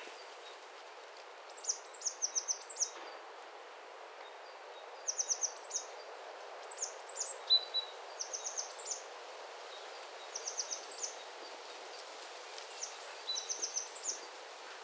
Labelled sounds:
Eurasian Blue Tit (Cyanistes caeruleus)